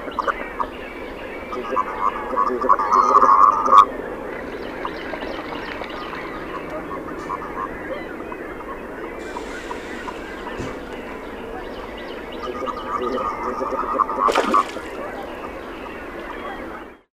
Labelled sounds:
Common Merganser (Mergus merganser)
- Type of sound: call